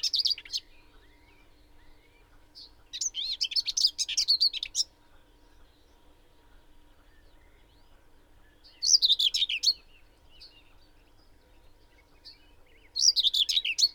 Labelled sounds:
Common Whitethroat (Curruca communis)
- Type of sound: song